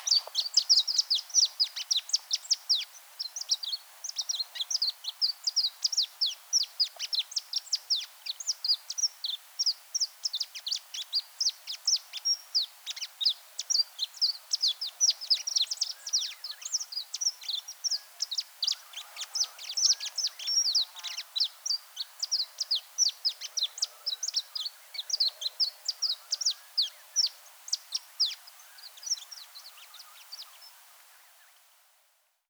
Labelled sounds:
Moustached Flowerpiercer (Diglossa mystacalis)
- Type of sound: song
- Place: Cresta San Lorenzo, Amazonas, Peru
- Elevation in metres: 3100
- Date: 2023-03-08 10:00